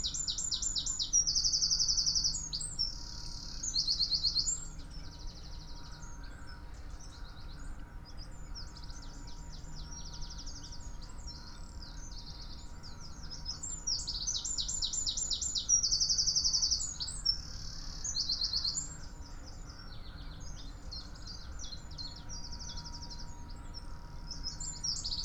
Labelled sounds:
Eurasian Wren (Troglodytes troglodytes)
- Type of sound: song